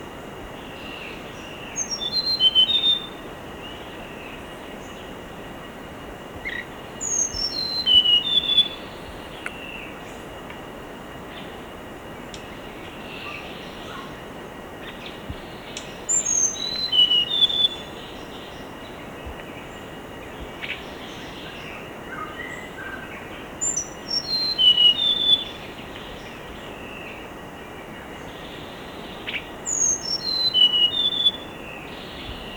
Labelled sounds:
Indochinese Blue Flycatcher (Cyornis sumatrensis)